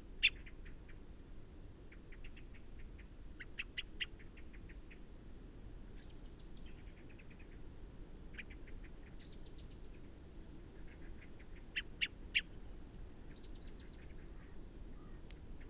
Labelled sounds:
Common Blackbird (Turdus merula)